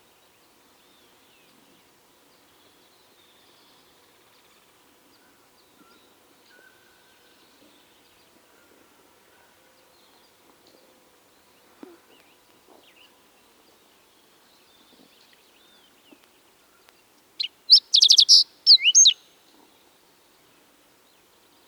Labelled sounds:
Green-tailed Towhee (Pipilo chlorurus)
- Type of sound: song